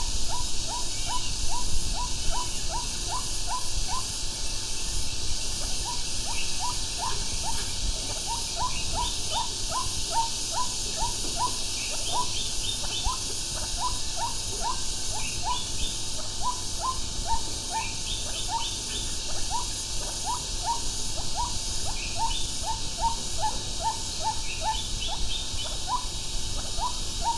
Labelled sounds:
White-breasted Waterhen (Amaurornis phoenicurus)
- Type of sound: song